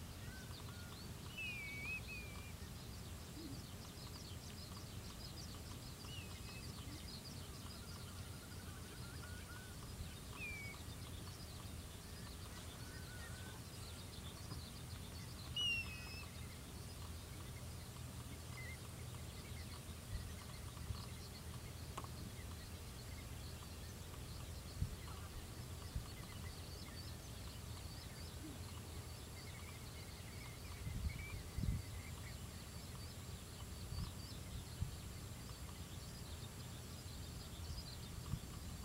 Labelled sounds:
Black-faced Spoonbill (Platalea minor)
- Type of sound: call